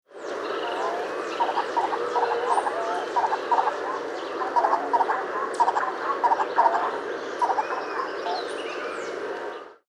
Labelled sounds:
Turquoise-browed Motmot (Eumomota superciliosa)
- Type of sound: song
- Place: Guacimo road north of Tarcoles river, Puntarenas, Costa Rica
- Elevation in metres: 10
- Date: 2010-03-24 06:30